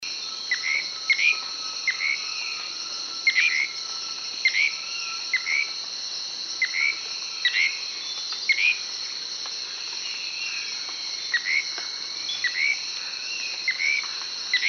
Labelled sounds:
Snow-capped Manakin (Lepidothrix nattereri)
- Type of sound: song
- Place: Parque Nacional da Amazônia, Brazil
- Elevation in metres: 90
- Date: 2000-11-23 05:30